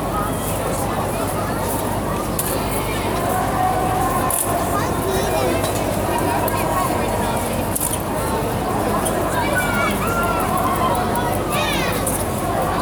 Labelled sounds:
Silver Gull (Chroicocephalus novaehollandiae)
- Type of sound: call